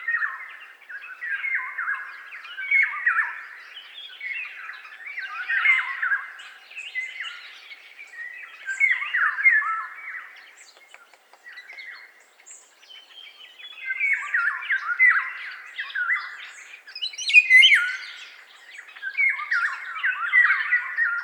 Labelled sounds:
Eurasian Golden Oriole (Oriolus oriolus)